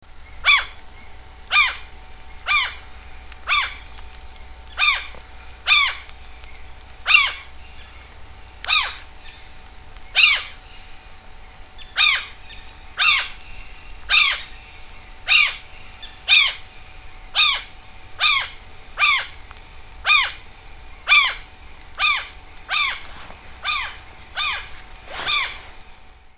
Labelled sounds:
Common Gull (Larus canus)
- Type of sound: call
- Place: Onali, Heinola, Finland
- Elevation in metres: 80
- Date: 1987-07-08